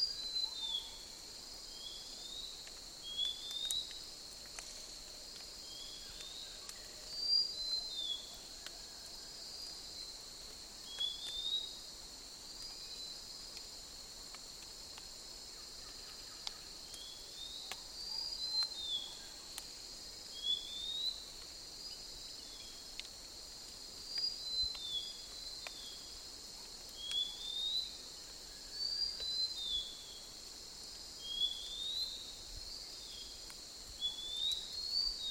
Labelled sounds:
Malaysian Blue Flycatcher (Cyornis turcosus)
- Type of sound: song